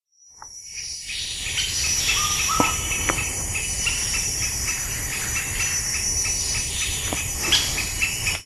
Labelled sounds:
Orange-backed Woodpecker (Reinwardtipicus validus)
- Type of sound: call
- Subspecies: xanthopygius
- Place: Johor, Panti Forest Reserve, Malaysia
- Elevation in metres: 30
- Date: 2012-07-15 11:00